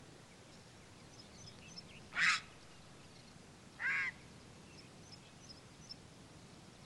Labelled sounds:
Grey Heron (Ardea cinerea)
- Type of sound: nocturnal flight call
- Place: Ballyvoge, Cork, County Cork, Ireland
- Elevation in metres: 50
- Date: 2022-07-03 02:00